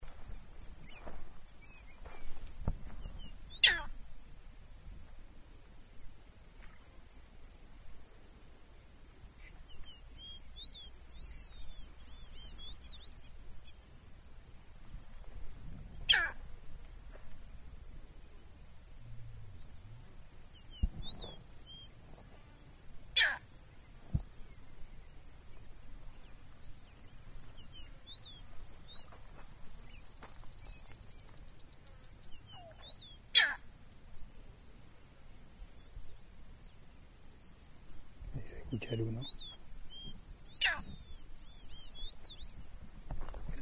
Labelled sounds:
Striated Heron (Butorides striata)
- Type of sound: Alarm call
- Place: Estancia La Clarita, Ruta 40 entre 41 y 42, Galarza, Corrientes, Argentina
- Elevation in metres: 50
- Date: 2011-11-29